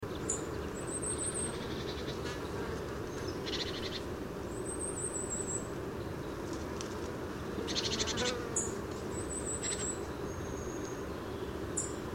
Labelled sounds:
Great Tit (Parus major)
- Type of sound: call
- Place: Pilat Natural Regional Park (near Pélussin), Loire, Auvergne-Rhône-Alpes, France
- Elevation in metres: 1100
- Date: 2018-10-21 08:30